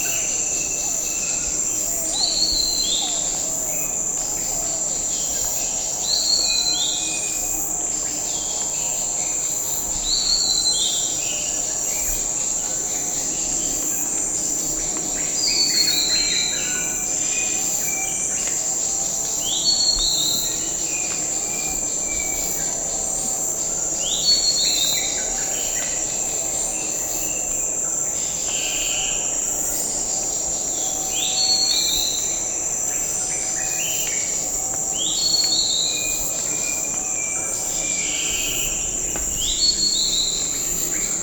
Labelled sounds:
Grey-headed Canary-flycatcher (Culicicapa ceylonensis)
- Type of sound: song